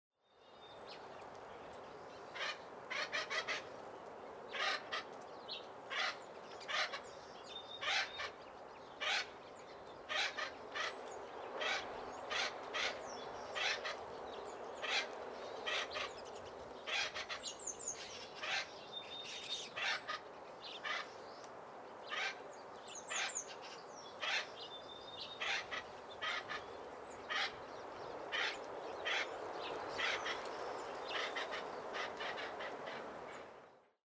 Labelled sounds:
Acorn Woodpecker (Melanerpes formicivorus)
- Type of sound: call
- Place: Davis Mountains State Park, Jeff Davis Co, Texas, United States
- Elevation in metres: 1500
- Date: 2012-04-04 12:35
- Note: birds at busy bird feeder